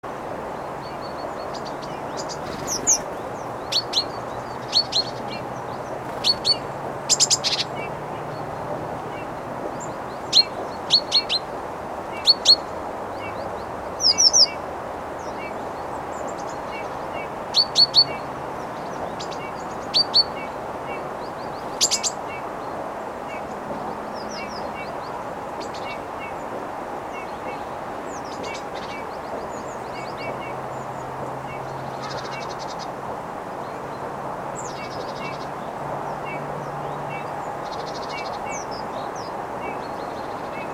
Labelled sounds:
Great Tit (Parus major)
- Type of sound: call
- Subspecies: major
- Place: Cheboksary, gorod Cheboksary, Chuvashia Republic, Russian Federation
- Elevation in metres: 150
- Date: 2015-01-15 10:30